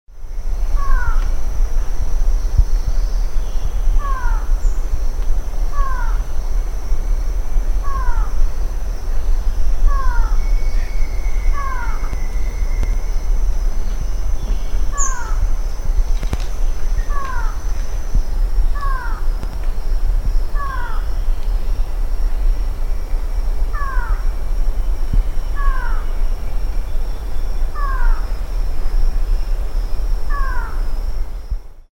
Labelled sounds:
White-shouldered Antshrike (Thamnophilus aethiops)
- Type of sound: call
- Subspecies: kapouni
- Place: Amazonia Lodge, Alto Madre de Dios, Peru
- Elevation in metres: 700
- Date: 2009-06-05 7:40
- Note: Male (hermit in BG seen, id based on elevation)